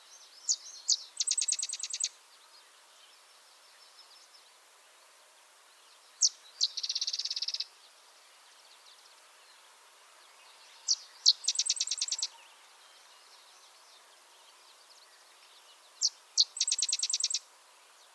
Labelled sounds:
Sedge Wren (Cistothorus stellaris)